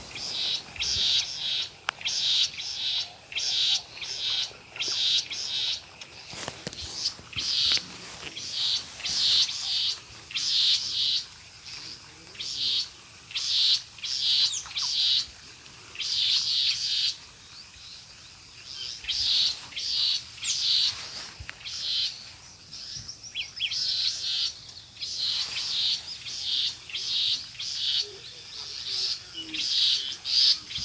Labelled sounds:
Broad-billed Flycatcher (Myiagra ruficollis)
- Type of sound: call
- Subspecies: mimikae
- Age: adult
- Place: Fogg Dam, Litchfield Municipality, Northern Territory, Australia
- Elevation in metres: 10
- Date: 2023-02-04 17:08
- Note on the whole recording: vocalisations from birds interacting with one another in tree branches (not mangroves); same birds as in XC780372